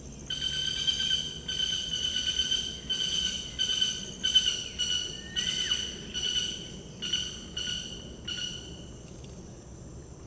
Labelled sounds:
Greater Flameback (Chrysocolaptes guttacristatus)
- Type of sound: flight call
- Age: adult
- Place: Kuala Selangor, Selangor, Malaysia
- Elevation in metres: 20
- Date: 2020-03-03 09:00